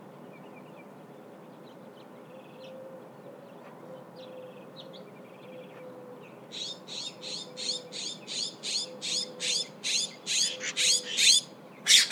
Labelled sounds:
California Scrub Jay (Aphelocoma californica)
- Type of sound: call